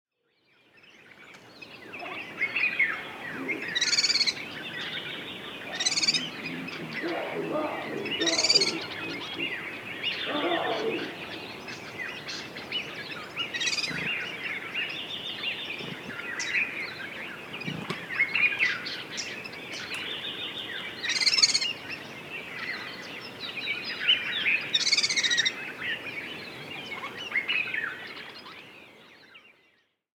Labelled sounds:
Cape White-eye (Zosterops virens)
- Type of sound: alarm call
- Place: Mogalakwena (near Melk River), Waterberg District Municipality, Limpopo, South Africa
- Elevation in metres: 1200
- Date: 2023-09-11 07:30